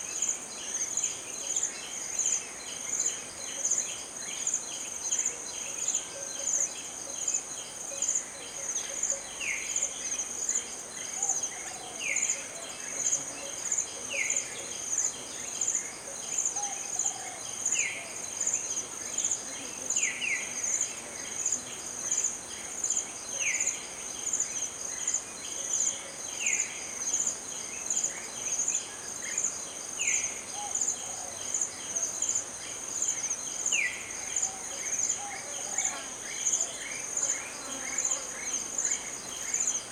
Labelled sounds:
Spotted Dove (Spilopelia chinensis)
- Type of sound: song